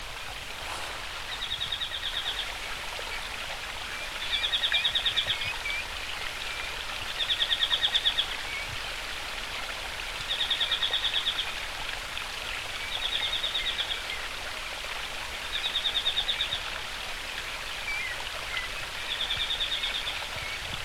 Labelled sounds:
Paramo Tapaculo (Scytalopus opacus)
- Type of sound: call
- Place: Papallacta pass, Pichincha 3000 -, Ecuador
- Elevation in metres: 4000
- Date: 2006-02-12 09:30